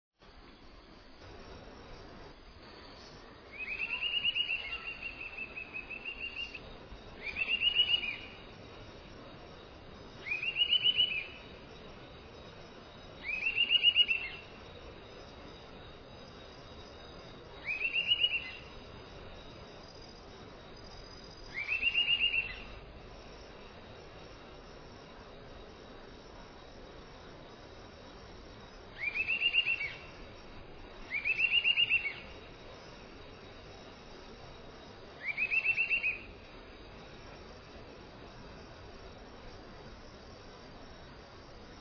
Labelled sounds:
Sibilant Sirystes (Sirystes sibilator)
- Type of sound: song
- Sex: female, male
- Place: Sendero Macuco, Parque Nacional Iguazú, Misiones, Argentina
- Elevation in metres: 190
- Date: 1998-07-08 08:00
- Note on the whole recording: Songs of two perched flycatchers, probably a pair